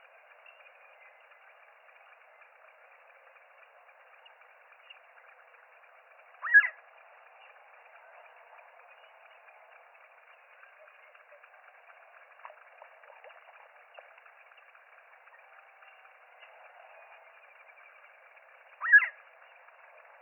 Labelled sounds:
Elegant Quail (Callipepla douglasii)
- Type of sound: song